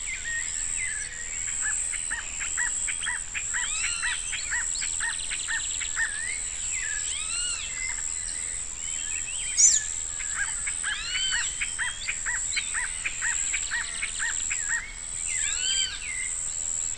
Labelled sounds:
Jet Antbird (Cercomacra nigricans)
- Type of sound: song
- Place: Boca de Macareo, Delta Amac 20 -, Venezuela
- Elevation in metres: 60
- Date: 2003-08-03 17:00